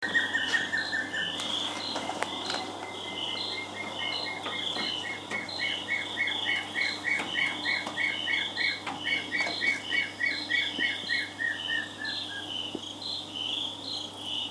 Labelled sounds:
Spotted Thick-knee (Burhinus capensis)
- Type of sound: song
- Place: Benfontijn Gamereserve, Lejweleputswa, Free State, South Africa
- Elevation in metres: 1200
- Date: 2013-01-30 21:00